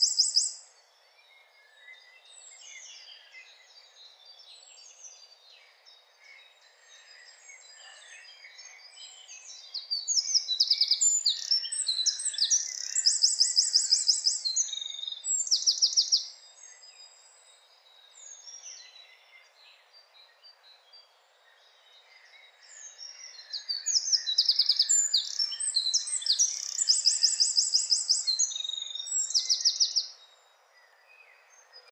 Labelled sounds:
Eurasian Wren (Troglodytes troglodytes)
- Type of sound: song